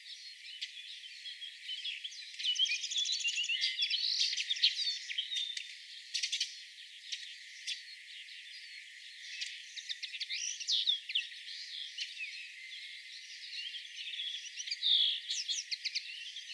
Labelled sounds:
Common Linnet (Linaria cannabina)
- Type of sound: song